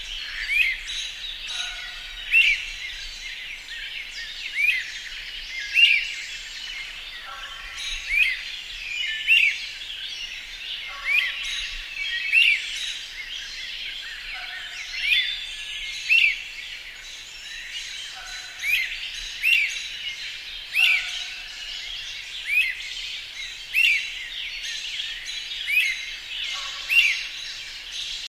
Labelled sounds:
Great Crested Flycatcher (Myiarchus crinitus)
- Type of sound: dawn song